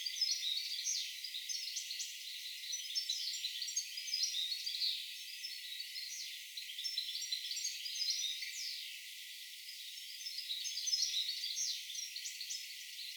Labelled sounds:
European Goldfinch (Carduelis carduelis)
- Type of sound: song